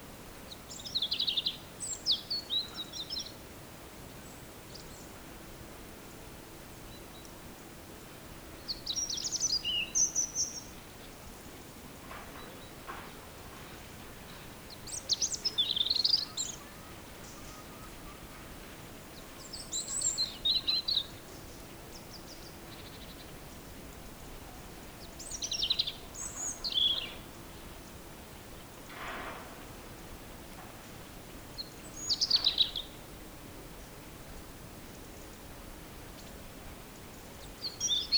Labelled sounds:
European Robin (Erithacus rubecula)
- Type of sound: song